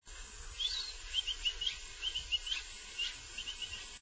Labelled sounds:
Piratic Flycatcher (Legatus leucophaius)
- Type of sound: song
- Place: Santa Barbara, Jujuy, Argentina
- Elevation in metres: 1400
- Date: 2006-11-16 08:30